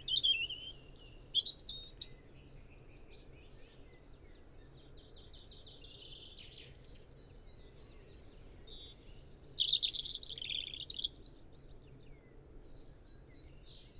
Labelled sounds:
European Robin (Erithacus rubecula)
- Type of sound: song